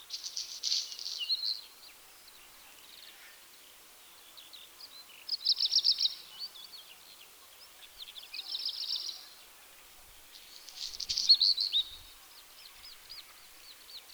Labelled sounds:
Black Redstart (Phoenicurus ochruros)
- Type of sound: song